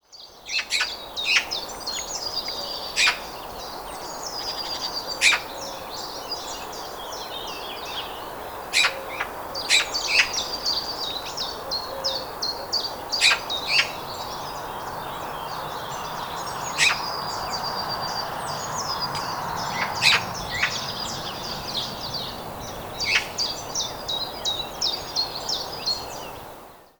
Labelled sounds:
Eurasian Magpie (Pica pica)
- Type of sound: call
- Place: Great Britain (near Saint Mellons), Cardiff, Wales, United Kingdom
- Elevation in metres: 10
- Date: 2021-05-01 09:23